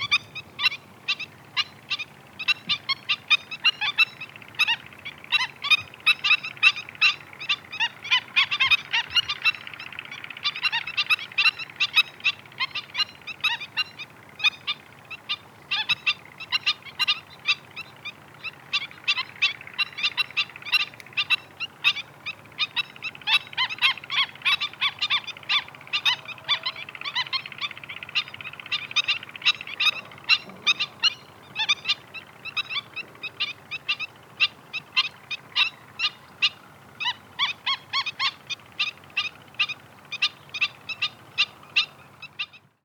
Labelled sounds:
Black-winged Stilt (Himantopus himantopus)